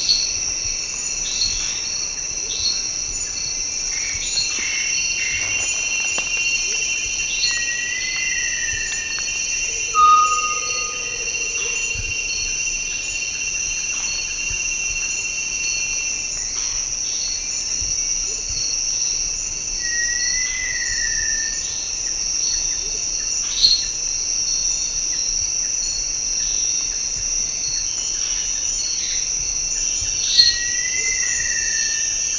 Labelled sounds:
Grey Tinamou (Tinamus tao)
- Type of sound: call